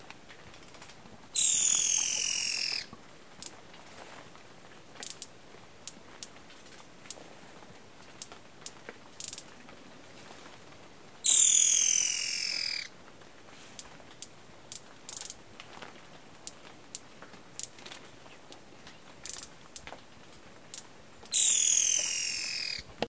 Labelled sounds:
Rufous-headed Pygmy Tyrant (Pseudotriccus ruficeps)
- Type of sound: bill snapping, song
- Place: Mistrato, Risaralda, Cuchilla de Serna, Colombia
- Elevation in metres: 2250
- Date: 2014-01-26 14:30